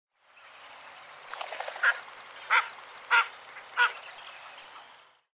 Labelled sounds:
Blue-winged Teal (Spatula discors)
- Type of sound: flight call
- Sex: female
- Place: Orlando Wetlands, Christmas, Orange County, Florida, United States
- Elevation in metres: 0
- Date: 2014-03-23 11:09
- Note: flight from marsh